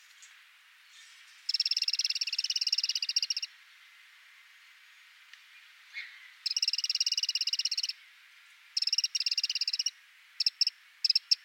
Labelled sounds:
Eurasian Wren (Troglodytes troglodytes)
- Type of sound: call
- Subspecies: troglodytes
- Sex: male
- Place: Jardin des Tuileries, Paris, Paris, Île-de-France, France
- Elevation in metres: 30
- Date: 2019-04-08 12:00
- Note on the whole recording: Bird calling whilst foraging in the underbrush in a public park. Distance: 1m Equipment: Sennheiser ME66/K6, Rycote Windjammer, Tascam DR-05